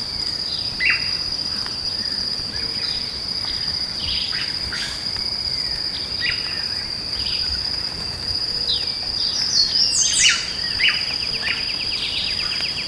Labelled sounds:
Blue Manakin (Chiroxiphia caudata)
- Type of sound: song